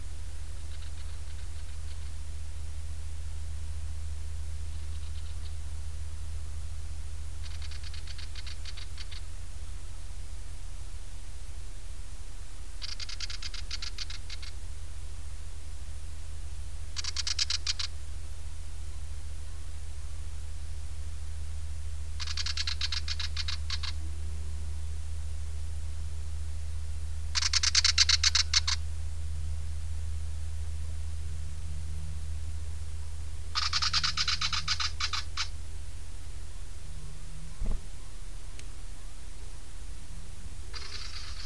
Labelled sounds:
Willie Wagtail (Rhipidura leucophrys)
- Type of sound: call, vehicle noise
- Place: Native Gap Conservation Reserve (near Anmatjere), Central Desert Shire, Northern Territory, Australia
- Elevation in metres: 650
- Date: 2017-05-11 07:39
- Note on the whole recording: From a longer ARU recording. Bird starts calling at a distance and then moves very close to recorder and continues to call